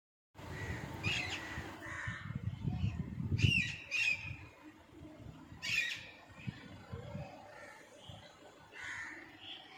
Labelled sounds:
Alexandrine Parakeet (Psittacula eupatria)
- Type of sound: call
- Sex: male
- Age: adult
- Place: Gelephu, Bhutan
- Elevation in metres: 220
- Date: 2021-12-17 02:00